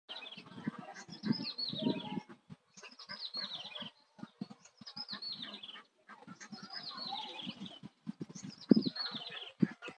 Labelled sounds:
Yellow-bellied Prinia (Prinia flaviventris)
- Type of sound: song
- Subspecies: sonitans
- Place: Hainan, China
- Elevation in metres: 0
- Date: 2021-03-13 10:29